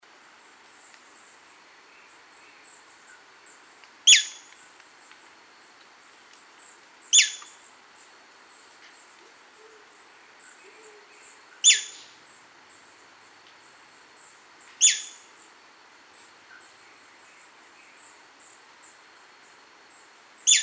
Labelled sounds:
Russet-winged Spadebill (Platyrinchus leucoryphus)
- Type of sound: call
- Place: Ubatuba, SP. Corcovado, Brazil
- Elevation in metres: 20
- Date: 1999-07-26 08:40
- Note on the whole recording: humid forest - perched about 7m above ground and sallying after insects